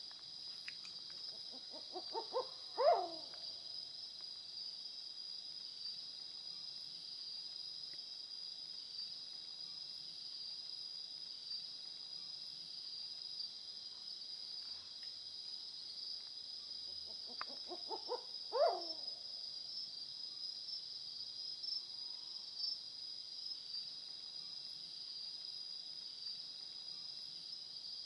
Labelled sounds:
Black-banded Owl (Strix huhula)
- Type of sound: song
- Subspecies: albomarginata
- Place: Caraguatatuba, Caraguatatuba, State of São Paulo, Brazil
- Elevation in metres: 600
- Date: 2017-05-24 19:30